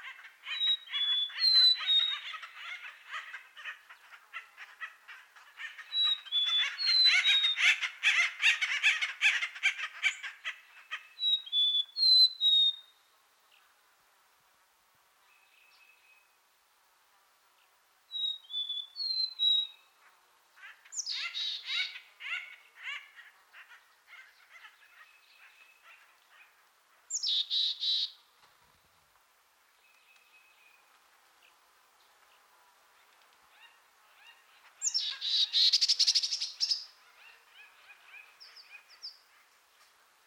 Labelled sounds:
Mountain Chickadee (Poecile gambeli)